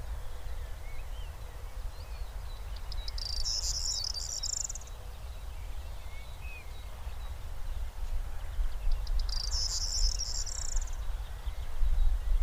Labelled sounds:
Corn Bunting (Emberiza calandra)
- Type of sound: song